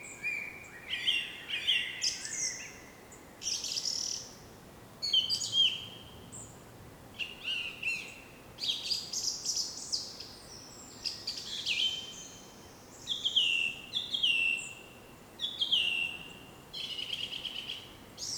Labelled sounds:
Song Thrush (Turdus philomelos)
- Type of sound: song